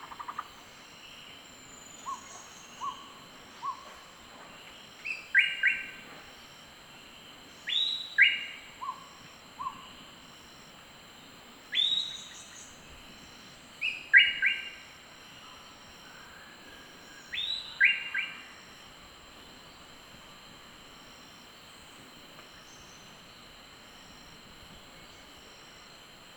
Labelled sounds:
Greater Racket-tailed Drongo (Dicrurus paradiseus)
- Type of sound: song